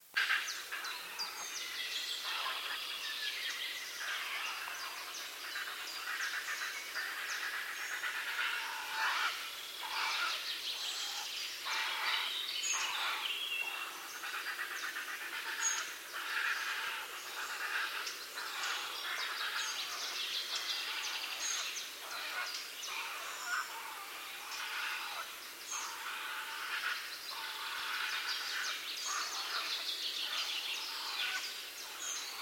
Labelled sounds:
Grey Heron (Ardea cinerea)
- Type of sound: call
- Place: Vourey (isere), France
- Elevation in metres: 185